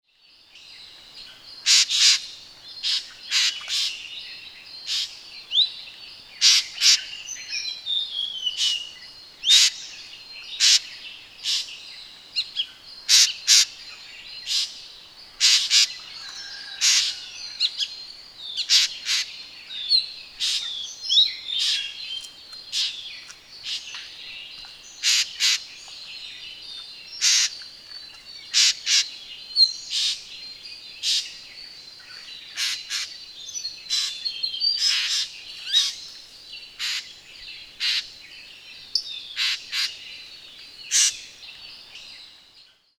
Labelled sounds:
Ashy Drongo (Dicrurus leucophaeus)
- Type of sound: call
- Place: Nandi Hills, Karnataka, India
- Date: 2019-04-05 6:50